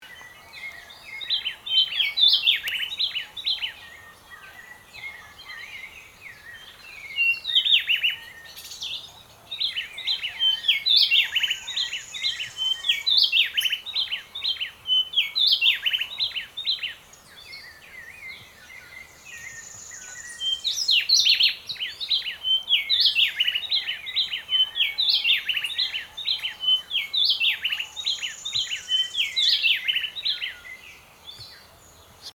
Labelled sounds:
Speckle-breasted Wren (Pheugopedius sclateri)
- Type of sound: duet, song
- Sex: female, male
- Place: Colibri Trail, Rio Ayampe Reserve, Manabí Province, Ecuador
- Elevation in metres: 30
- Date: 2022-02-25 10:00
- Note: About 10m away in understory of forest